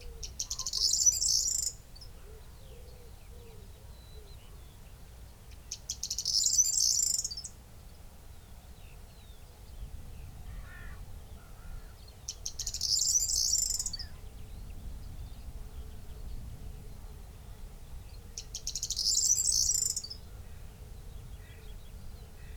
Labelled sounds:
Corn Bunting (Emberiza calandra)
- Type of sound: song